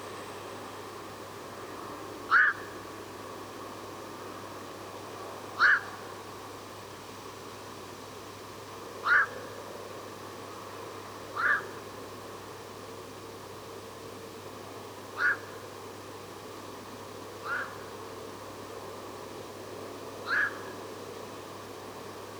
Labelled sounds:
Black-crowned Night Heron (Nycticorax nycticorax)
- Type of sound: nocturnal flight call
- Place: Premià de Mar, Spain
- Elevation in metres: 0
- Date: 2023-09-14 03:30